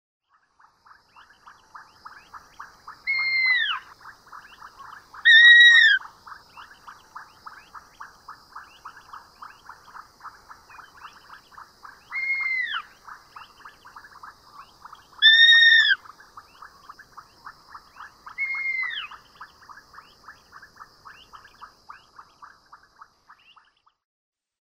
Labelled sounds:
Striped Owl (Asio clamator)
- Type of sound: call
- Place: Reserva Otamendi, Campana, Buenos Aires, Argentina
- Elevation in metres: 20
- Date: 2001-11-19